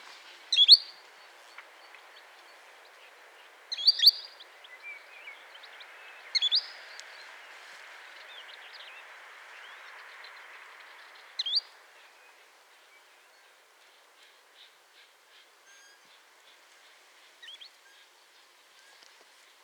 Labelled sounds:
Green Sandpiper (Tringa ochropus)
- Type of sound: flight call
- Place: Ersa, Haute-Corse, Corsica, France
- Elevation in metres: 0
- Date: 2019-04-14 07:00